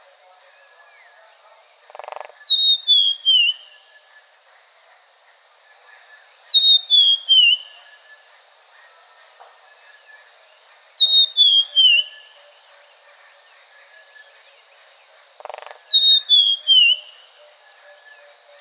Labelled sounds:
Rufous-naped Lark (Mirafra africana)
- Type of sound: flight call, song
- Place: Mbatamila, Mecula, Niassa, Mozambique
- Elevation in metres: 480
- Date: 2016-12-08 07:11
- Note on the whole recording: Bird was sitting in the top of a Brachystegia tree on a dead branch. It called 3 -4 times then flew up and changed direction with a wing-fluttering sound audible on the recording. In this way it rotated its direction through 360 degrees every few minutes